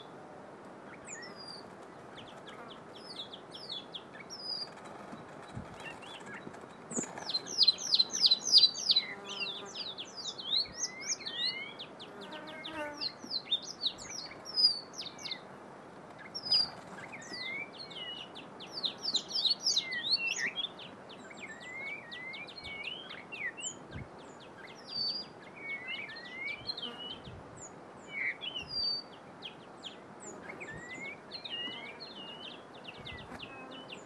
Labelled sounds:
Golden-breasted Bunting (Emberiza flaviventris)
- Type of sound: song